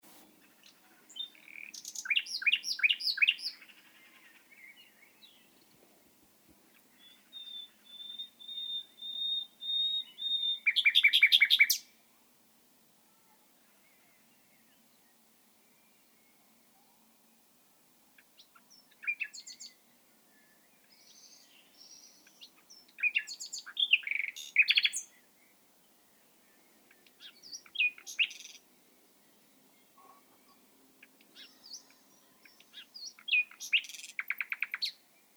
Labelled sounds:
Common Nightingale (Luscinia megarhynchos)
- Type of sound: song
- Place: Enschede, Enschede, Overijssel, Netherlands
- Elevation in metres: 30
- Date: 2016-05-02 21:00